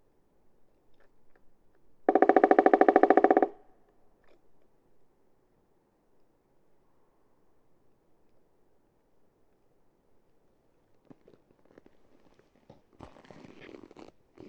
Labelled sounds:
Eurasian Three-toed Woodpecker (Picoides tridactylus)
- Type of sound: drumming